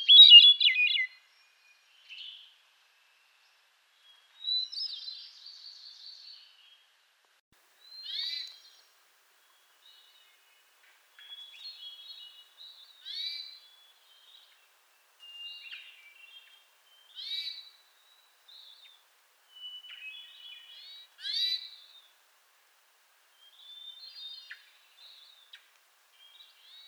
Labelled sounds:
Hermit Thrush (Catharus guttatus)